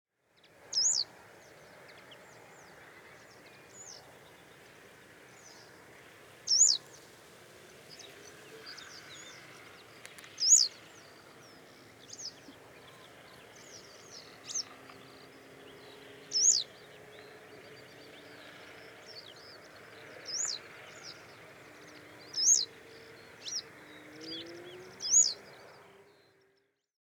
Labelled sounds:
Western Yellow Wagtail (Motacilla flava)
- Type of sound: song
- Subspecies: flava
- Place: Saint-Froult, Charente-Maritime, Nouvelle-Aquitaine, France
- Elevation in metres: 0
- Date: 2024-04-06 15:40